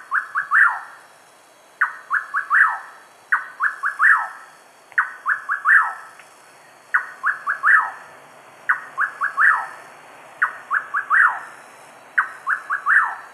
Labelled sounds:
Rufous Nightjar (Antrostomus rufus)
- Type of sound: song